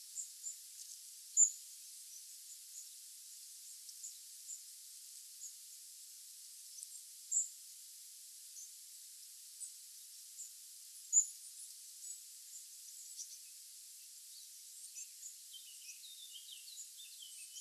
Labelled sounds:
Eurasian Wren (Troglodytes troglodytes)
- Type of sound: begging call